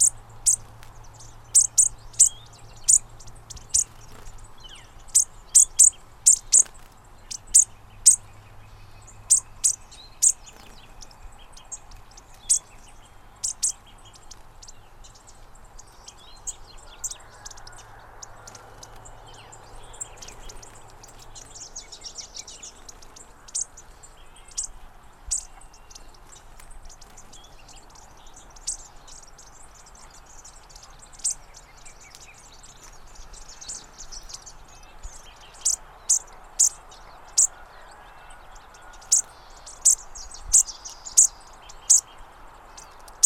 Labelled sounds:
American Bushtit (Psaltriparus minimus)
- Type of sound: call